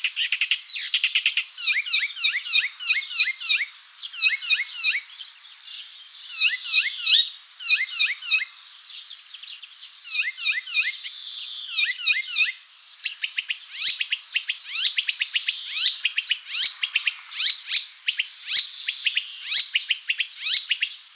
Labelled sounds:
Icterine Warbler (Hippolais icterina)